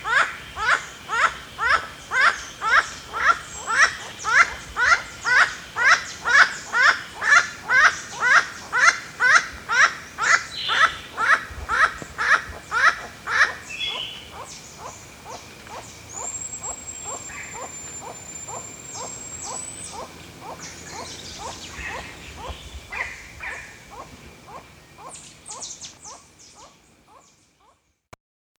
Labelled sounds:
Groove-billed Toucanet (Aulacorhynchus sulcatus)
- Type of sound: call